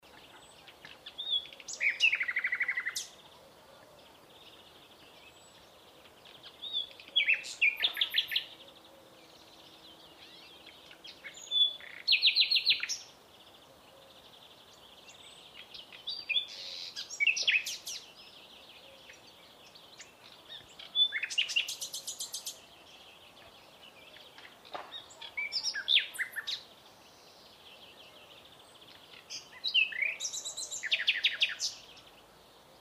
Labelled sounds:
Common Nightingale (Luscinia megarhynchos)
- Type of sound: song
- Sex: male
- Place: parque del alamillo, sevilla, andalucía, Spain
- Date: 2015-04-15